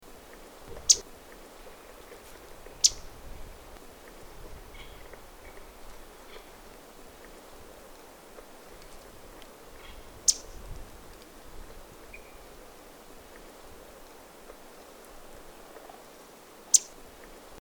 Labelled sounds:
Orange-breasted Bunting (Passerina leclancherii)
- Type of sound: call
- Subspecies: grandior
- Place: Route 190 between San Pedro Tapanatepec and Tonalaa, Oaxaca, Mexico
- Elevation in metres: 380
- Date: 2015-03-23 11:22